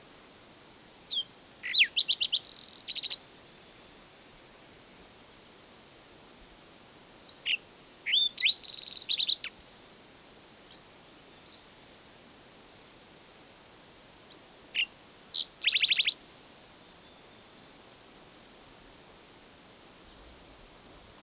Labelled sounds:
Green-tailed Towhee (Pipilo chlorurus)